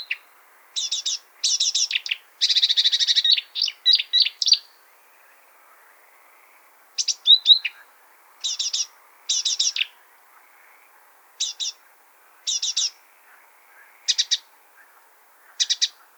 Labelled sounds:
Marsh Warbler (Acrocephalus palustris)